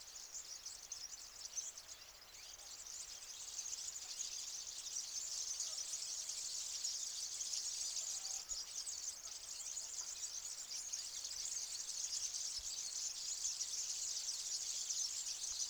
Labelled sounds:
European Serin (Serinus serinus)
- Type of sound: song